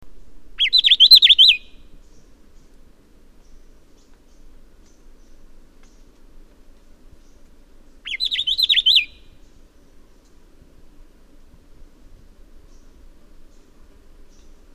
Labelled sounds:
Chin Hills Wren-Babbler (Spelaeornis oatesi)
- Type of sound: song
- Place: Murlen National Park, Mizoram, India
- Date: 2006-03-02